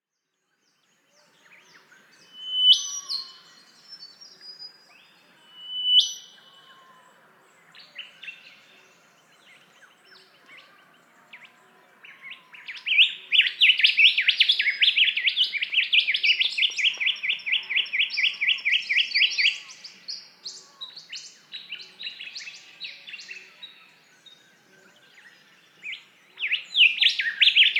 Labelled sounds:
Rufous Whistler (Pachycephala rufiventris)
- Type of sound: song
- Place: Dunn's Swamp, Wollemi National Park, New South Wales, Australia
- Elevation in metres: 650
- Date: 2016-10-24 08:00